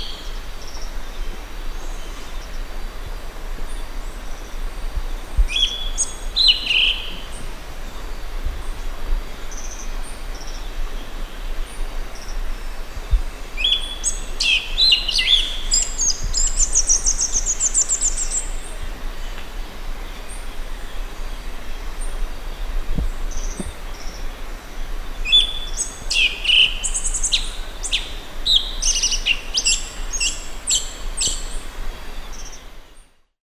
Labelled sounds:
Yellow-legged Thrush (Turdus flavipes)
- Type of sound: song